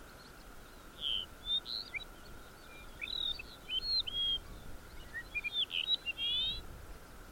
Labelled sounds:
Dupont's Lark (Chersophilus duponti)
- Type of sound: song
- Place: Campo de Belchite (near Belchite), Zaragoza, Aragón, Spain
- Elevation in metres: 260
- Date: 2015-04-26 20:00
- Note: No modification of recording. Bird seen singing from tussock in artemesia scrub